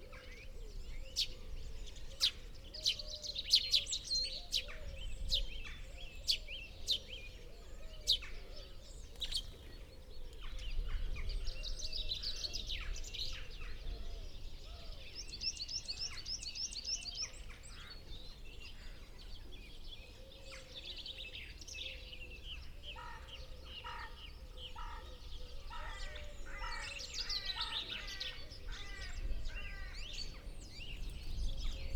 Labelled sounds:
Coal Tit (Periparus ater)
- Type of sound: call